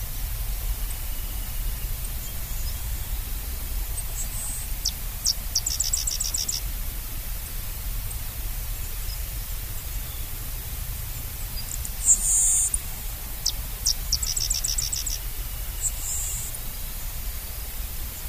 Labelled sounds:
Sedge Wren (Cistothorus stellaris)